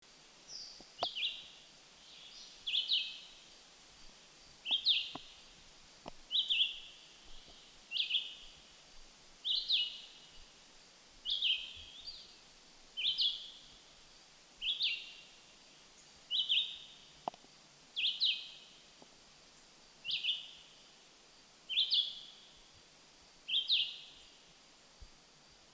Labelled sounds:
Chivi Vireo (Vireo chivi)
- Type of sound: song
- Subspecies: chivi
- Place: Porto Seguro, Bahia, Brazil
- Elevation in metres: 80
- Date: 2013-10-20 07:00
- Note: FCF01093 - Fonoteca Casa da Floresta